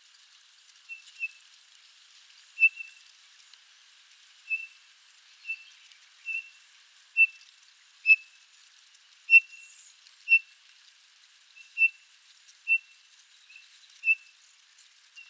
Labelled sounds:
Townsend's Solitaire (Myadestes townsendi)
- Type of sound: call